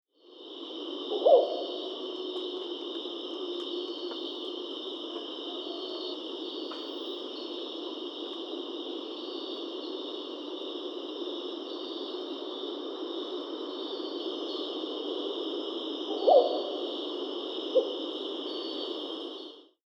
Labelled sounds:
Mottled Owl (Strix virgata)
- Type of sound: song
- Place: Las Heliconias Lodge, Alajuela, Costa Rica
- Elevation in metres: 800
- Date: 2010-03-25 05:20